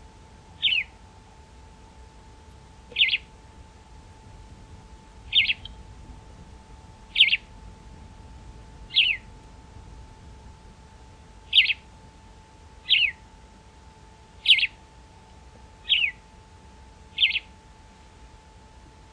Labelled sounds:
Great Sparrow (Passer motitensis)
- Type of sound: song